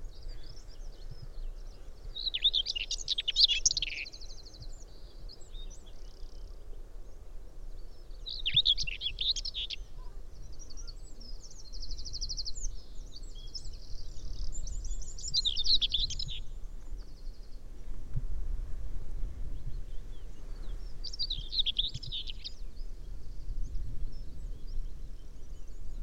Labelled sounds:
Common Whitethroat (Curruca communis)